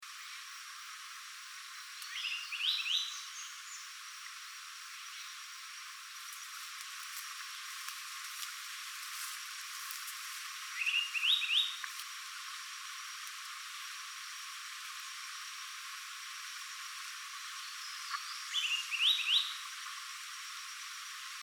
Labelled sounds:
Helmeted Manakin (Antilophia galeata)
- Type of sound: song
- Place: Dois Córregos, São Paulo, Brazil
- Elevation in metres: 550
- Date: 2011-11-20 11:30